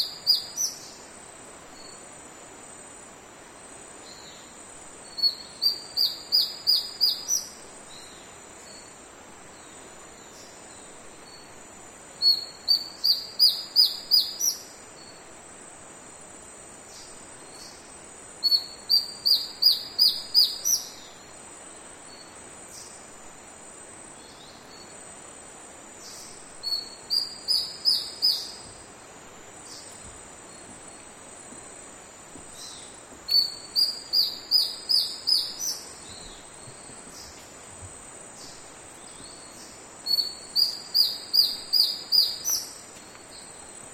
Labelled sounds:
Magdalena Antbird (Sipia palliata)